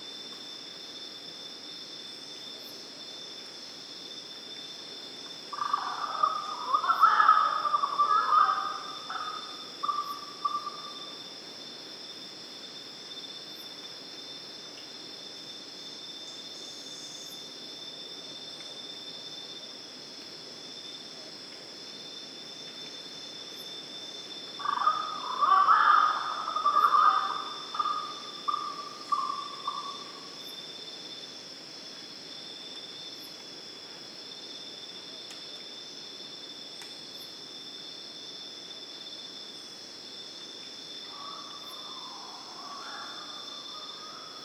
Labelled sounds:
Orange-footed Scrubfowl (Megapodius reinwardt)
- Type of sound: song